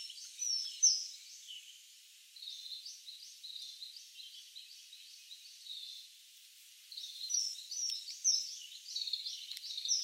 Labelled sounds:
Common Kingfisher (Alcedo atthis)
- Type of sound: call